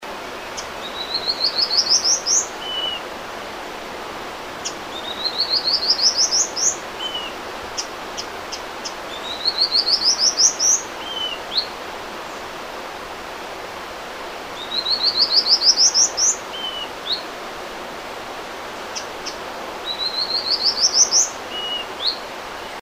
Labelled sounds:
Black-breasted Boatbill (Machaerirhynchus nigripectus)
- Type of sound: song
- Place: 'Ambua Lodge', Southern Highlands, Papua New Guinea
- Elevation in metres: 2000
- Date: 2009-07-04 11:00